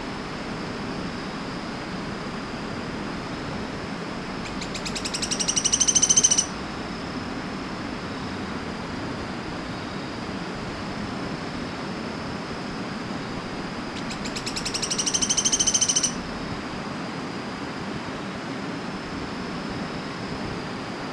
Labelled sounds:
Sharp-tailed Streamcreeper (Lochmias nematura)
- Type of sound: song